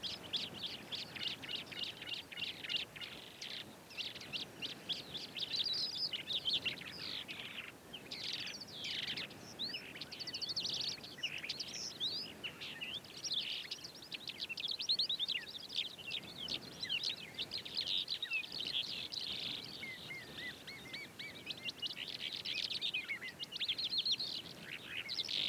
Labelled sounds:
Calandra Lark (Melanocorypha calandra)